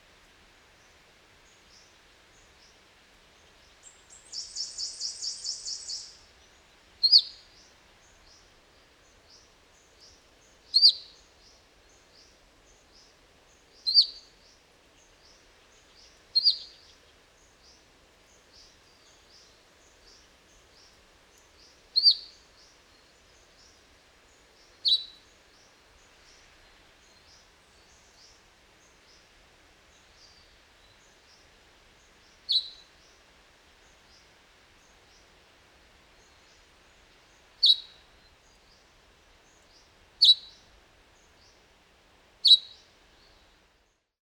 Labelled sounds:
Russet Sparrow (Passer cinnamomeus)